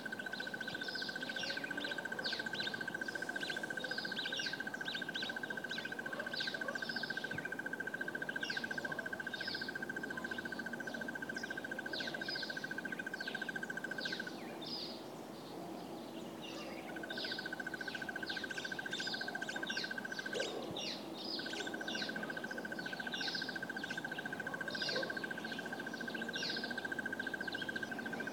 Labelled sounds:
Crested Barbet (Trachyphonus vaillantii)
- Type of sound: call